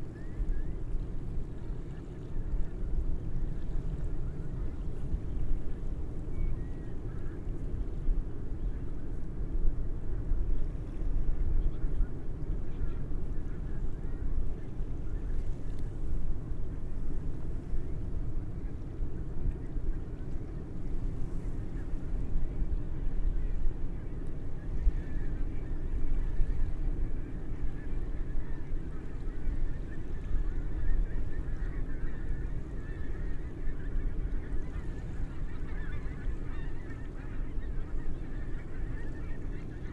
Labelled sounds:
Pink-footed Goose (Anser brachyrhynchus)